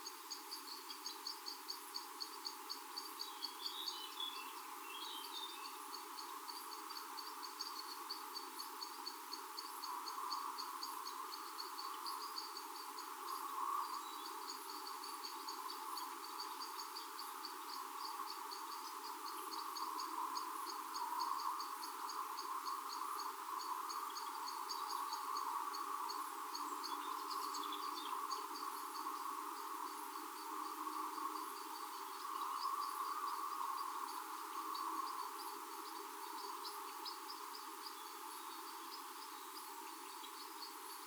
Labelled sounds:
Common Blackbird (Turdus merula)